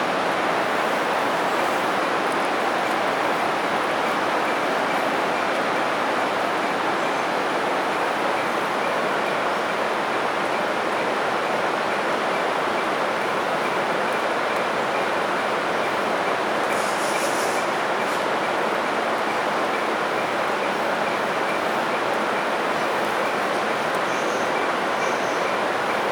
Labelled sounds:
Taiwan Bamboo Partridge (Bambusicola sonorivox)
- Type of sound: call
- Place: Taiwan, Yilan County, Taiwan Province
- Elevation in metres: 380
- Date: 2019-12-28 14:25
- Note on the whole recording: A continueing "duh-duh-duh-duh-duh-duh…" call from a certain distance. Considered as the Swinhoe's Pheasant at first but by later comparison more sounds like the call of Taiwan Bamboo Partridge (e.g. XC282906)